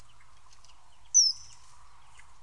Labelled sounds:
Common Kingfisher (Alcedo atthis)
- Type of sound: call
- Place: Miszkowice (near Bukówka), Kamienna Góra County, Lower Silesian Voivodeship, Poland
- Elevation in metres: 550
- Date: 2020-10-10 7:10